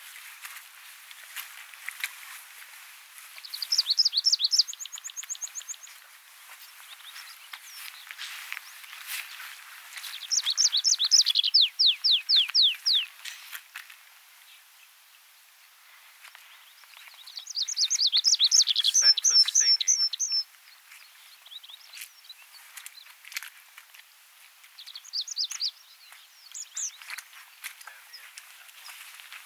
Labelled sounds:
Tree Pipit (Anthus trivialis)
- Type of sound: song
- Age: adult
- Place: Almaty, Karasay District, Almaty Province, Kazakhstan
- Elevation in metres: 3000
- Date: 2023-05-22 10:00
- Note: Single individual calling